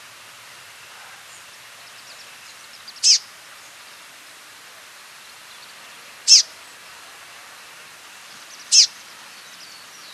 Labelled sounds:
Double-collared Seedeater (Sporophila caerulescens)
- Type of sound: call